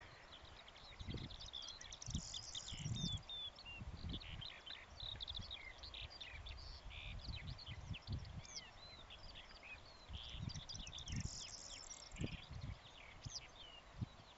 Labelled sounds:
Corn Bunting (Emberiza calandra)
- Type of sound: song
- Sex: male
- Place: Cheboksarskiy rayon, Chuvashia, Russian Federation
- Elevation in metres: 80
- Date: 2013-05-22 10:00